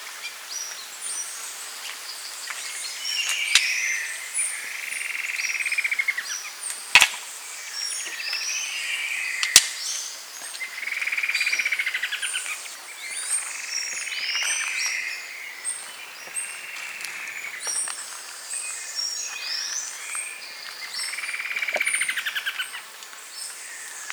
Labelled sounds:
Black-capped Antwren (Herpsilochmus atricapillus)